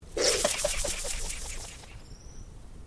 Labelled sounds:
Black Vulture (Coragyps atratus)
- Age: adult
- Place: Poções, State of Bahia, Brazil
- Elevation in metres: 850
- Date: 2023-05-02 8:50